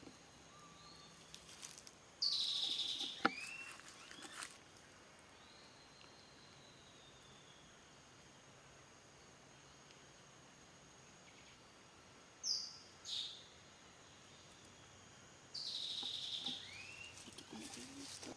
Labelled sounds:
Spix's Woodcreeper (Xiphorhynchus spixii)
- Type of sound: song
- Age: adult
- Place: Trilha da castanheira - FLONA de Carajás, Brazil
- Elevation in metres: 700
- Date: 2023-09-10 8:12
- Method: in the hand